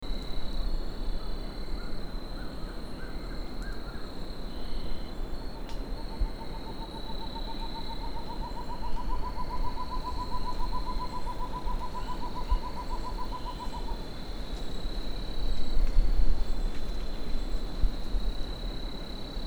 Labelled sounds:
Rufescent Screech Owl (Megascops ingens)
- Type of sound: song
- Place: San Pedro, Manu Road, Cusco, Peru
- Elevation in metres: 1500
- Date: 2011-11-03 20:00